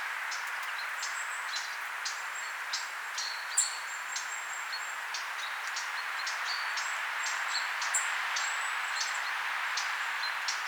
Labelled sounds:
Song Thrush (Turdus philomelos)
- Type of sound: flight call